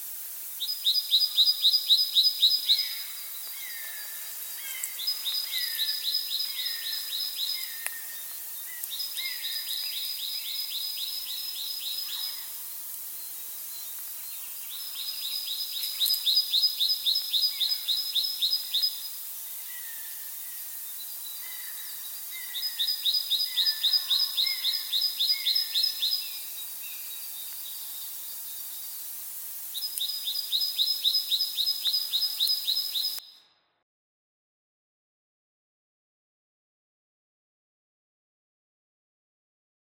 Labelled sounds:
Great Tit (Parus major)
- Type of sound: song